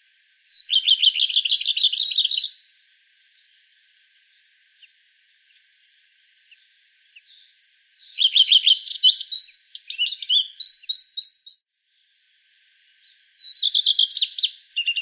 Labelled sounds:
Common Redstart (Phoenicurus phoenicurus)
- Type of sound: song